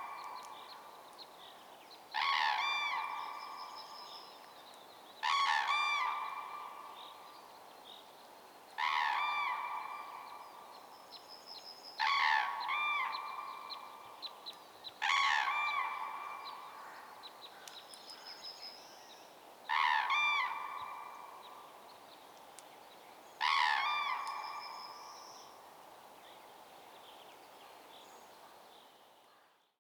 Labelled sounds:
Common Crane (Grus grus)